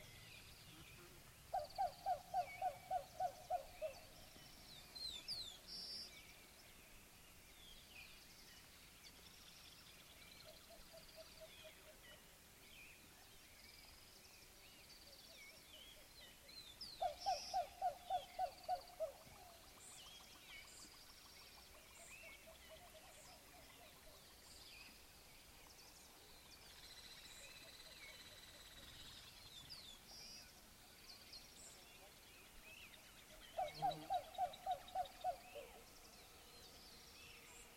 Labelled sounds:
White-throated Tapaculo (Scelorchilus albicollis)
- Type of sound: song
- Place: Sector Granizo, P. N. La Campana, Chile
- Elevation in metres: 490
- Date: 2011-11-06 6:12
- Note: After playback. Distance to mic. 15m, previously seen. Two others countersinging distantly